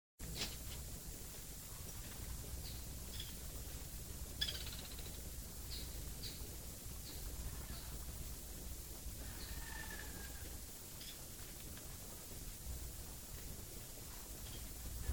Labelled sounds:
White-naped Woodpecker (Chrysocolaptes festivus)
- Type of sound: song
- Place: Nachikutti R.F., Chitheri hills, Dharmapuri, Tamil Nadu, India
- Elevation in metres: 950
- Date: 2014-02-05 17:00